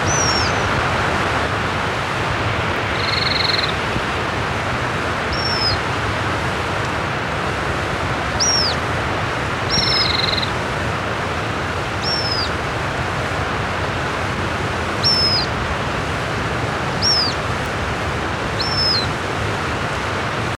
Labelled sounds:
Loja Tapaculo (Scytalopus androstictus)
- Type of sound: call